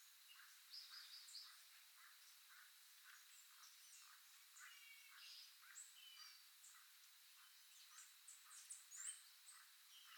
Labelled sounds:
Orange-breasted Fruiteater (Pipreola jucunda)
- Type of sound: call